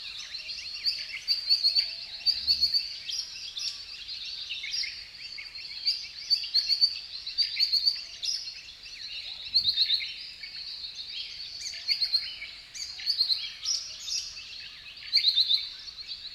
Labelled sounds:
White-throated Honeyeater (Melithreptus albogularis)
- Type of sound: song